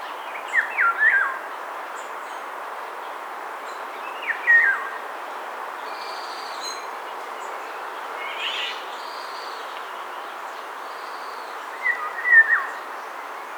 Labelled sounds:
Eurasian Golden Oriole (Oriolus oriolus)